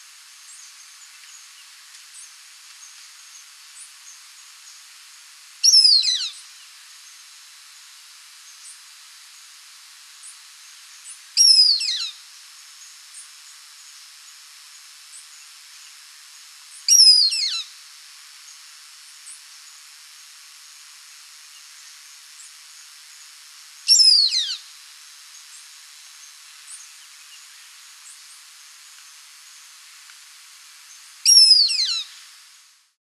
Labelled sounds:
White-rumped Hawk (Parabuteo leucorrhous)
- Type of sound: song